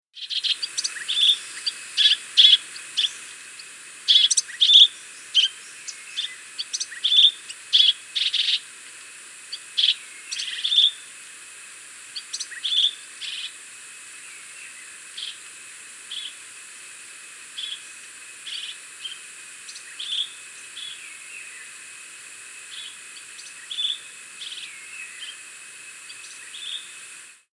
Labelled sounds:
Olive-backed Euphonia (Euphonia gouldi)
- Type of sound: song
- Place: La Selva biological station, Heredia, Costa Rica
- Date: 2010-03-13 14:20